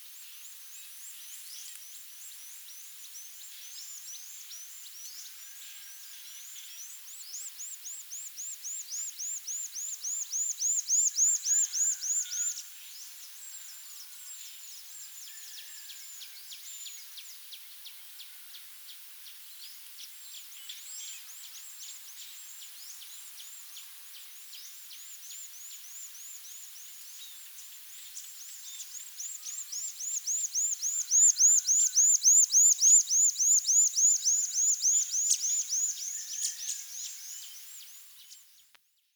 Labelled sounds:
Indochinese Bush Lark (Mirafra erythrocephala)
- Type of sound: song